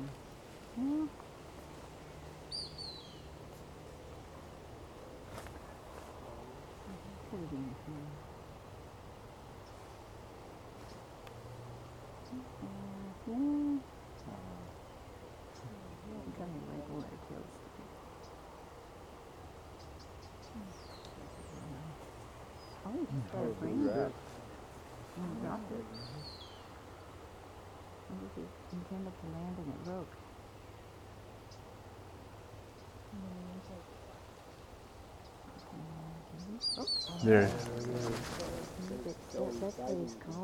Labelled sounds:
Mississippi Kite (Ictinia mississippiensis)
- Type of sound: alarm call